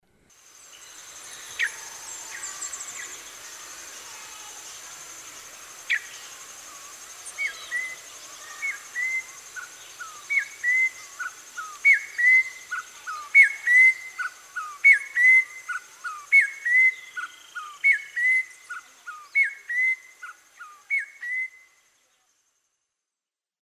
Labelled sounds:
Yellow-tailed Oriole (Icterus mesomelas)
- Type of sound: call, song
- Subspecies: taczanowskii
- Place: Pichincha: near Puerto Quito, Ecuador
- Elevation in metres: 350